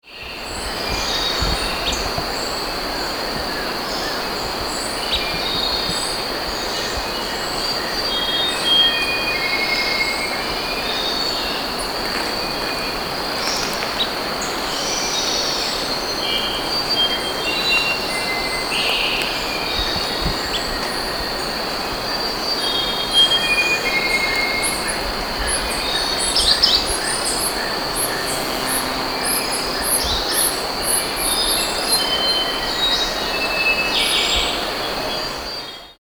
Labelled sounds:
Northern Tufted Flycatcher (Mitrephanes phaeocercus)
- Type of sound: call
- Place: Cusuco National Park, Honduras
- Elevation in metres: 1331
- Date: 2015-07-18 06:45
- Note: Single bird -short calls from 0:01 and 0:04, longer calls from 0:25. From cleared area at Cortecito camp (CO1_SS3)